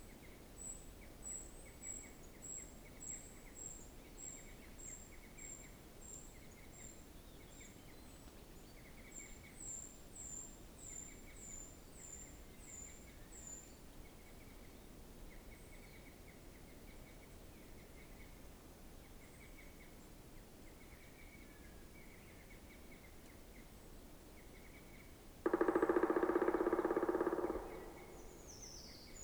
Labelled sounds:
Black Woodpecker (Dryocopus martius)